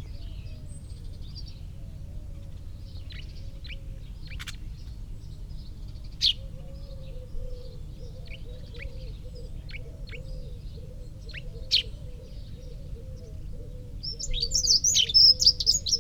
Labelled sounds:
Eurasian Tree Sparrow (Passer montanus)
- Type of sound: call